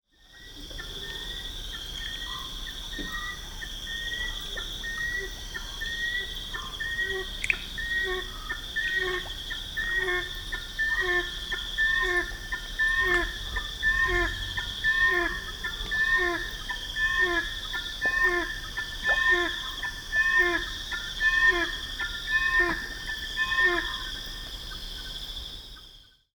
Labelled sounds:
Helmeted Guineafowl (Numida meleagris)
- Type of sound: song
- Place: Kafue National Park, Zambia
- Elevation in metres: 1100
- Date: 2023-08-25 23:30